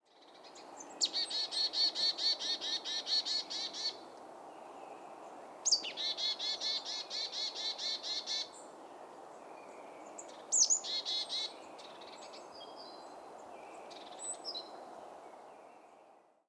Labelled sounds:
Marsh Tit (Poecile palustris)
- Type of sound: call
- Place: Gemeinde Schlins (near Schlins), Feldkirch District, Vorarlberg, Austria
- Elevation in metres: 550
- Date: 2022-03-04 09:00